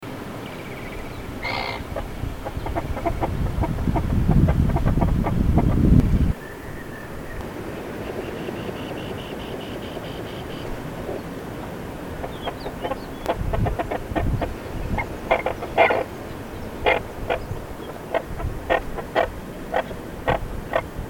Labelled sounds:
Least Auklet (Aethia pusilla)
- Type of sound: call
- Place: St. Paul Island, Pribilof's, Alaska, United States
- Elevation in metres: 100
- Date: 2015-05-25 09:30
- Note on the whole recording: Calling from inside burrow